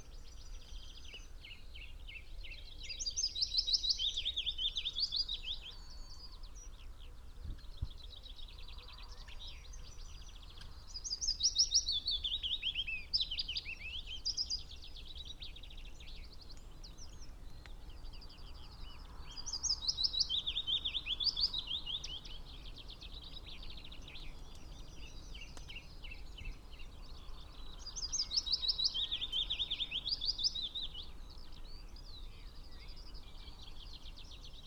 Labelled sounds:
Willow Warbler (Phylloscopus trochilus)
- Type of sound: song